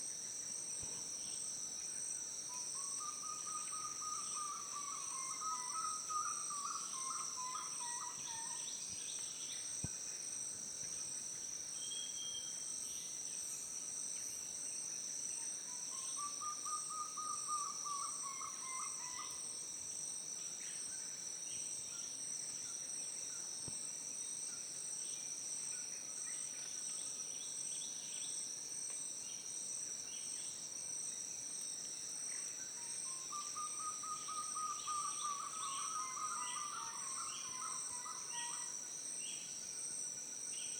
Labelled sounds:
Red-billed Dwarf Hornbill (Lophoceros camurus)
- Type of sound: call, duet, song
- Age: adult
- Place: Djomo, Bayanga, Sangha-Mbare, Central African Republic
- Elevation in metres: 380
- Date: 2020-12-20 08:00